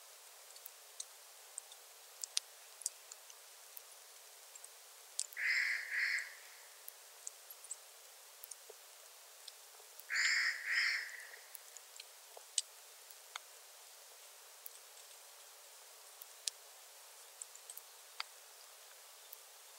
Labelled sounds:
Spotted Nutcracker (Nucifraga caryocatactes)
- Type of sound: call